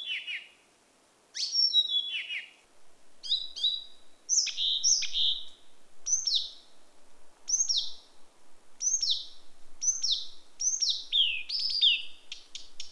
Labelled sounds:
Blyth's Reed Warbler (Acrocephalus dumetorum)